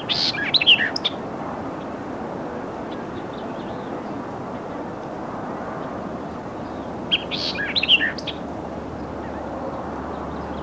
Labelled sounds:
White-eyed Vireo (Vireo griseus)
- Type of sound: song